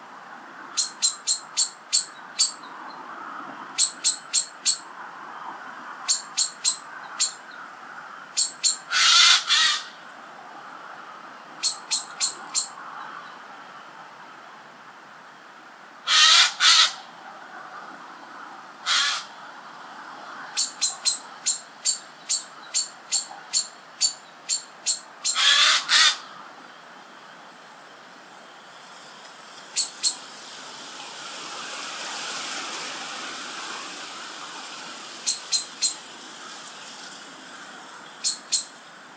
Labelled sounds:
Common Blackbird (Turdus merula)